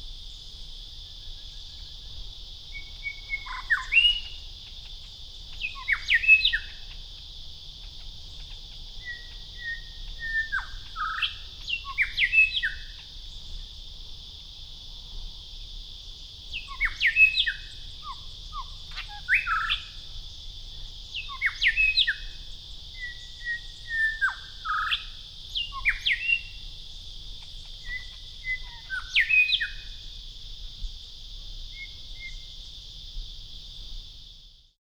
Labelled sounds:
Grey Shrikethrush (Colluricincla harmonica)
- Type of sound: song